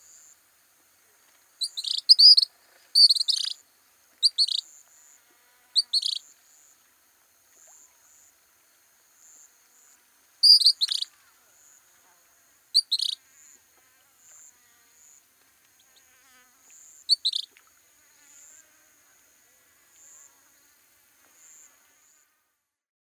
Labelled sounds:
Grey Kingbird (Tyrannus dominicensis)
- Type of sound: call